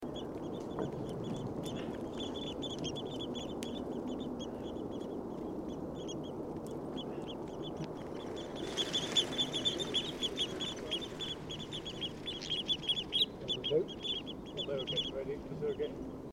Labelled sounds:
Parrot Crossbill (Loxia pytyopsittacus)
- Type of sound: call, flight call
- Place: Surrey Heath District, Surrey, England, United Kingdom
- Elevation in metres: 120
- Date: 2017-11-28 13:30